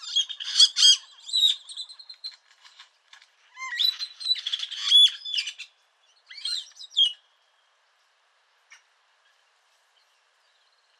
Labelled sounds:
Great-tailed Grackle (Quiscalus mexicanus)